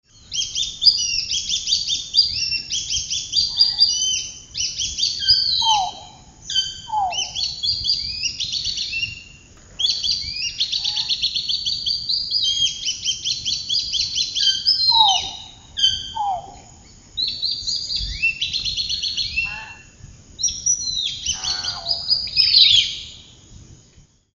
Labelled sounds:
Dusky Broadbill (Corydon sumatranus)
- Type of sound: call, song
- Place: Upper Maruwai catchment, Central Kalimantan, Indonesia
- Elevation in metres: 250
- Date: 2006-03-01 8:30
- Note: Single bird in canopy at edge of clearing in heath forest (kerangas)